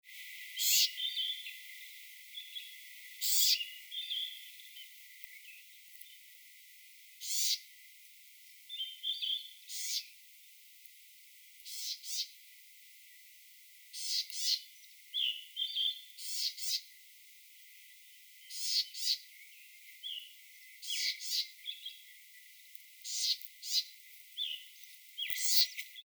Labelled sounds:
House Wren (Troglodytes aedon)
- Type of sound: call
- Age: adult
- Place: PD1309-Luis Valenzuela / Esq. Arturo Gordon (near Macul), Santiago, Región Metropolitana, Chile
- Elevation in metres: 550
- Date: 2021-01-19 09:00